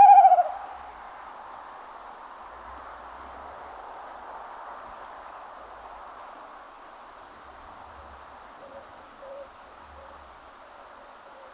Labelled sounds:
Tawny Owl (Strix aluco)
- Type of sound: song